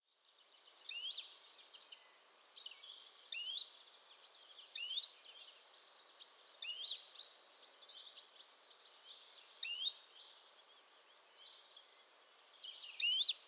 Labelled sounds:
Western Bonelli's Warbler (Phylloscopus bonelli)
- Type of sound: call
- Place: Uddel, Apeldoorn, Gelderland, Netherlands
- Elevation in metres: 40
- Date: 2021-05-17 18:40